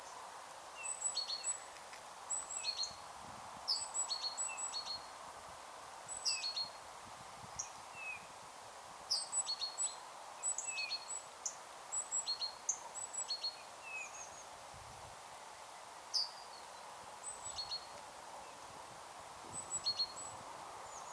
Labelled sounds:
Eurasian Bullfinch (Pyrrhula pyrrhula)
- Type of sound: call
- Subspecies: europaea
- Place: Mont Mourex, Gex, Ain, France
- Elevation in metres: 750
- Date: 2014-02-06 09:00